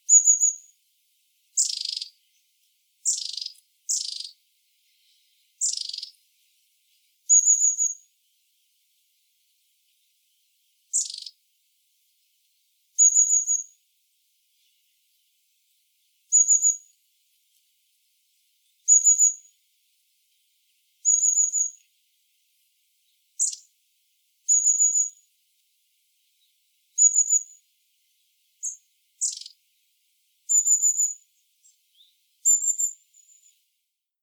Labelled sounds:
Long-tailed Tit (Aegithalos caudatus)
- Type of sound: call